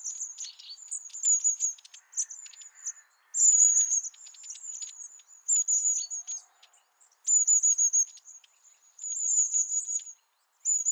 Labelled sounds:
Long-tailed Tit (Aegithalos caudatus)
- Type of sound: call